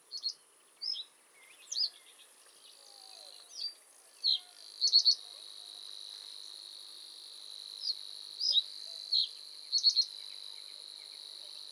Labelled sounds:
Common Reed Bunting (Emberiza schoeniclus)
- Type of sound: song
- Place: Forêt Domaniale de Rambouillet (near Gambaiseuil), Yvelines, Île-de-France, France
- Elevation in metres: 170
- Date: 2020-06-26 21:30